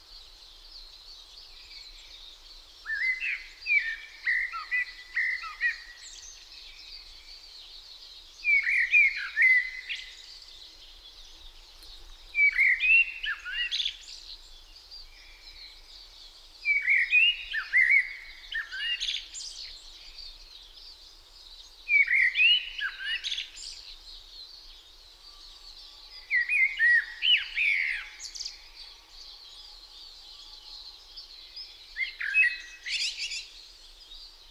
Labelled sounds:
Common Blackbird (Turdus merula)
- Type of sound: song